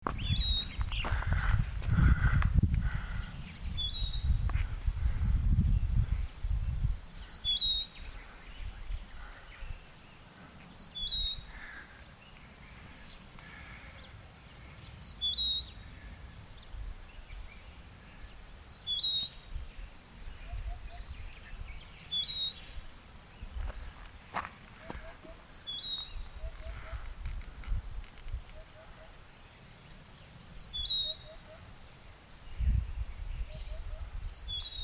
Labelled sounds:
Rufous-naped Lark (Mirafra africana)
- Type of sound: call
- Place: Deelfontein, Vredefort, Free State, South Africa
- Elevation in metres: 1400
- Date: 2022-12-06 11:00